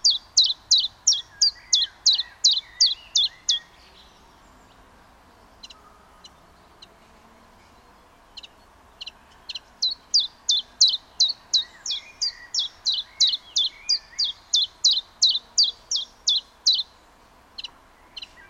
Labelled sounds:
Common Chiffchaff (Phylloscopus collybita)
- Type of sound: song